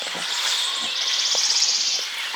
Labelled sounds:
Wood Warbler (Phylloscopus sibilatrix)
- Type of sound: song
- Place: Rogliano, Haute-Corse, Corse, France
- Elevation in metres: 0
- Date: 2019-04-16 07:00